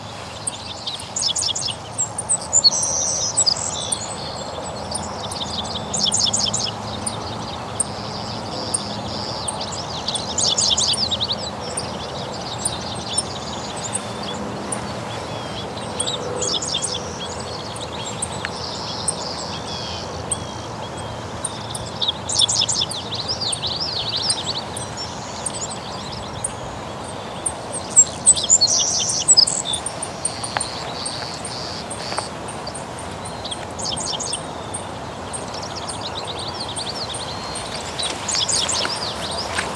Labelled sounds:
Common Yellowthroat (Geothlypis trichas)
- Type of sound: song
- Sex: male
- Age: adult
- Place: Battle Creek Upper Afton (near Maplewood), Ramsey County, Minnesota, United States
- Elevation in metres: 300
- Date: 2023-06-25 6:38
- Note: natural vocalization from a beautiful medium tall grass wet field